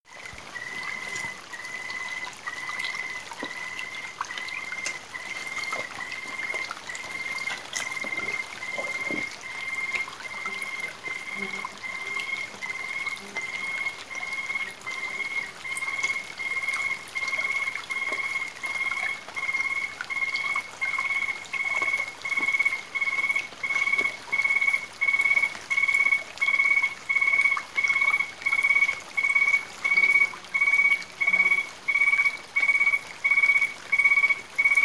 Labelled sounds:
Tatama Tapaculo (Scytalopus alvarezlopezi)
- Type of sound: song
- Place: PNN Tatamá - Cerro Montezuma, Colombia
- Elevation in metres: 1600
- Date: 2019-03-01 15:02